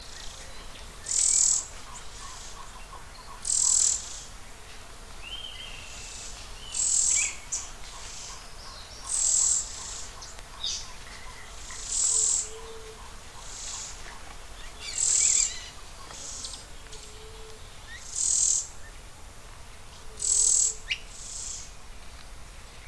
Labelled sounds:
Crescent-chested Warbler (Oreothlypis superciliosa)
- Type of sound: song
- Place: Cerro de San Juan, Nayarit, Mexico
- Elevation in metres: 1000
- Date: 2002-03-30 10:00
- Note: ID certainty 100%. (Archiv. tape 144 side A track 34 seq. A)